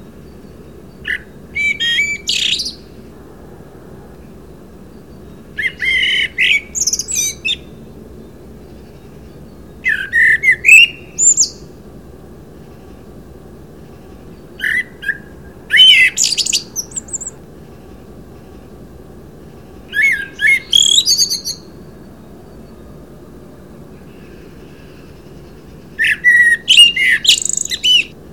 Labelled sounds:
Common Blackbird (Turdus merula)
- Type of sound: song